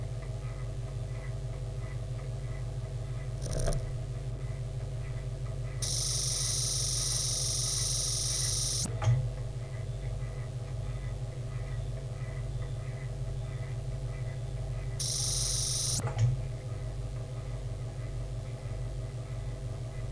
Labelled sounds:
Toothless Bush-cricket (Rhacocleis edentata)